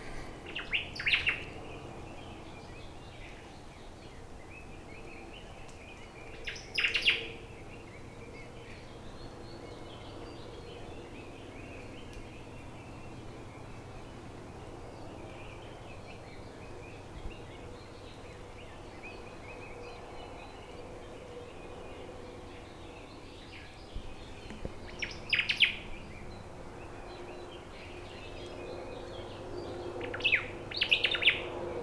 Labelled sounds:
Omao (Myadestes obscurus)
- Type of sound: song
- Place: Kipuka Ainahou, Pu'u O'o Trail, Hawaii County, Hawaii, United States
- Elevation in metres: 1800
- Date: 2015-06-12 07:00